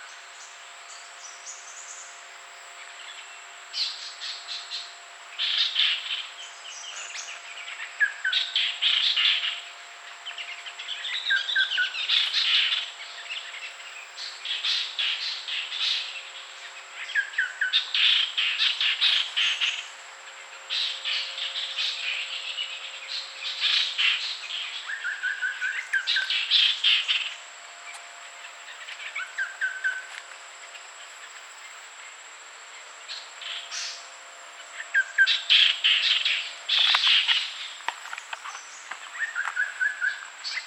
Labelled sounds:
Pin-striped Tit-Babbler (Mixornis gularis)
- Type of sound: call